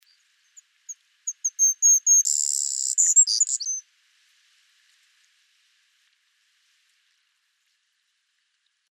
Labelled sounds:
Savannah Sparrow (Passerculus sandwichensis)
- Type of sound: song
- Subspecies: atratus
- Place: Guásimas, Guaymas, Sonora, Mexico
- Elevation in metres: 0
- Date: 2018-05-08 11:54
- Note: individual no 5 recorded here; Large-billed (atratus)